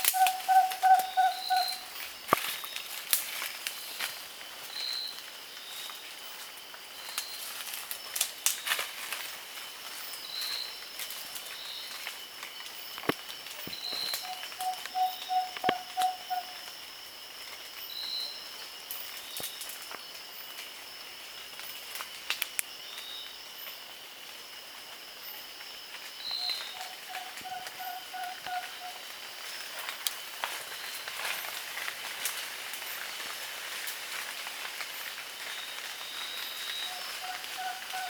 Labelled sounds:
Rainforest Scops Owl (Otus rutilus)
- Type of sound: call